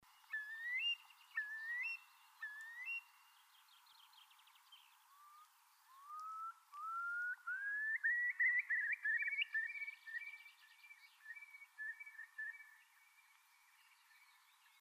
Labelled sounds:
Eurasian Curlew (Numenius arquata)
- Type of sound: song
- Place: Beacon Hill, Northumberland, United Kingdom
- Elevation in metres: 138
- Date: 2012-05-27 13:00